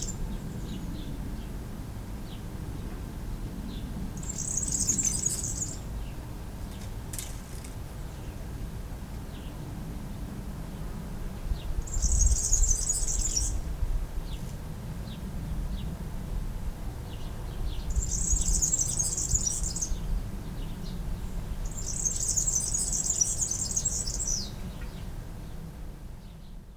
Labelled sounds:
European Serin (Serinus serinus)
- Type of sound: song